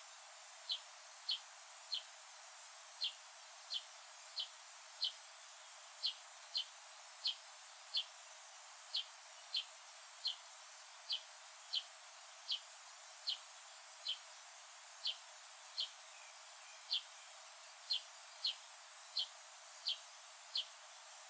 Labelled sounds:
Eurasian Tree Sparrow (Passer montanus)